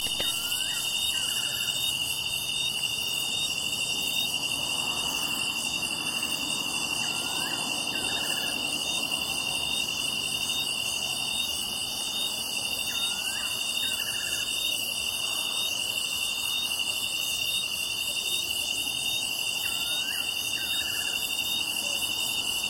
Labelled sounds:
Black-shouldered Nightjar (Caprimulgus nigriscapularis)
- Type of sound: song
- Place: Track E of R82. North of Rain Forest Lodge (Jukwa), near Kakum NP, Ghana
- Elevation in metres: 100
- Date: 2017-11-24 19:03